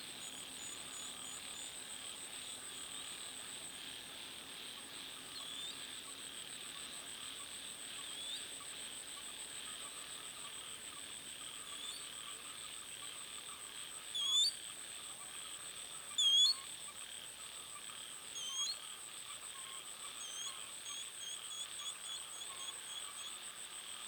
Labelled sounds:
Great Stone-curlew (Esacus recurvirostris)
- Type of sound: flight call
- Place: Vạn Thạnh, Vạn Ninh District, Khánh Hòa, Vietnam
- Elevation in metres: 10
- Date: 2023-02-12 21:00